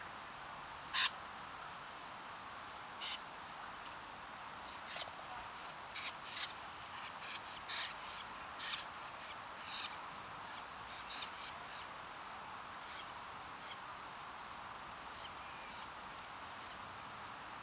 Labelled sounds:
Common Snipe (Gallinago gallinago)
- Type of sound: nocturnal flight call
- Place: Gif-sur-Yvette, Essonne, Île-de-France, France
- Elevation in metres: 70
- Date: 2021-01-07 18:00